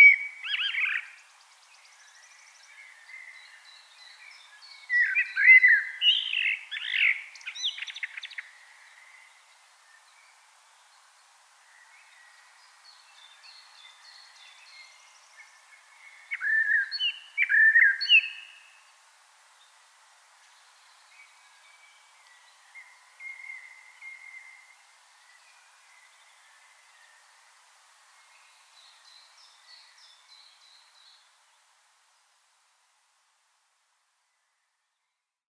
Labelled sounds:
Common Blackbird (Turdus merula)
- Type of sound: song